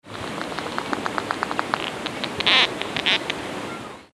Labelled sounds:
Wren-like Rushbird (Phleocryptes melanops)
- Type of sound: song
- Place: La Verdosa, 25 de Mayo, Buenos Aires, Argentina
- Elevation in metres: 25
- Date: 2001-10-20